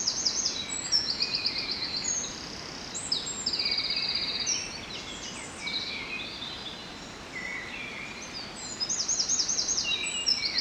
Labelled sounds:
Eurasian Wren (Troglodytes troglodytes)
- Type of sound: song